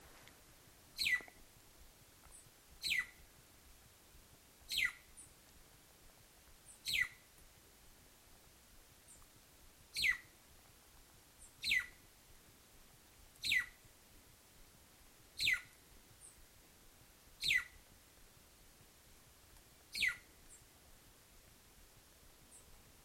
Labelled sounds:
Tawny Antpitta (Grallaria quitensis)
- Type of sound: call
- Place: Reserva Yanacocha, Volcan Pichincha, Pichincha, Ecuador
- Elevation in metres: 3530
- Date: 2011-03-18 9:41
- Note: Natural vocalisation. Distance to mic. 9m. Different individual from song recording earlier on same day